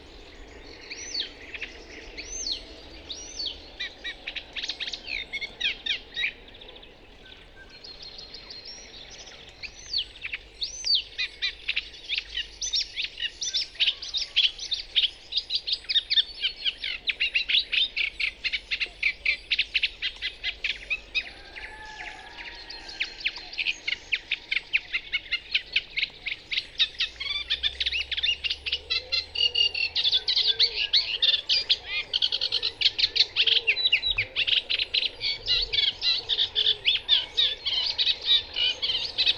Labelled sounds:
Eurasian Reed Warbler (Acrocephalus scirpaceus)
- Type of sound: song
- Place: Närtunaviken, Rimbo, Uppland, Sweden
- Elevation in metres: 10
- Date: 2023-06-12 03:55
- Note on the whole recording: SNR 48dB(ISO/ITU)